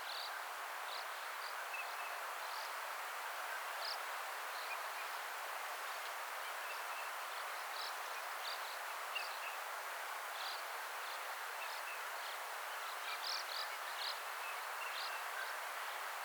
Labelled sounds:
Chilean Swallow (Tachycineta leucopyga)
- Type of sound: call